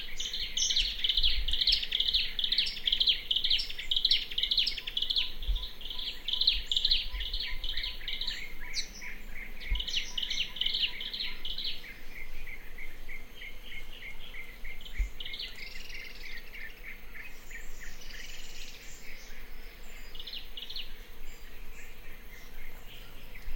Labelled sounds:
Mountain Masked Apalis (Apalis personata)
- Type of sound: song